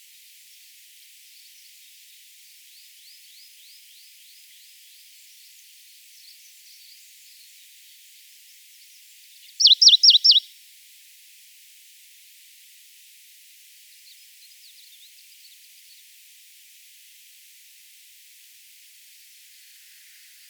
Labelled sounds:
Dusky Warbler (Phylloscopus fuscatus)
- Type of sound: song